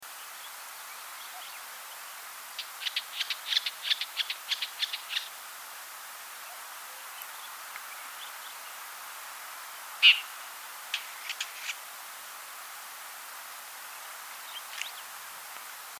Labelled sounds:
Brown Shrike (Lanius cristatus)
- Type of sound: call
- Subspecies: cristatus
- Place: Mungunmorit, Töv (not exact location), Mongolia
- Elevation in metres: 1600
- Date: 2017-06-06 20:01